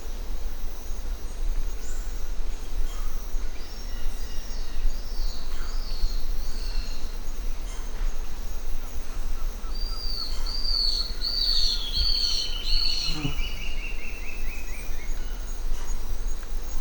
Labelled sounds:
Scaled Antbird (Drymophila squamata)
- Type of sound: song